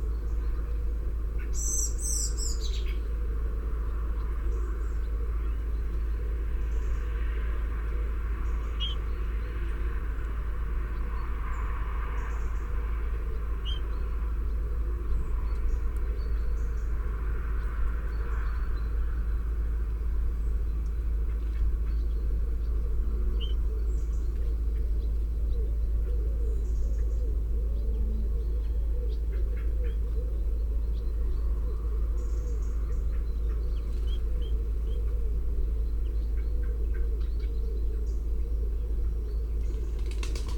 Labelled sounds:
Eurasian Bullfinch (Pyrrhula pyrrhula)
- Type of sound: call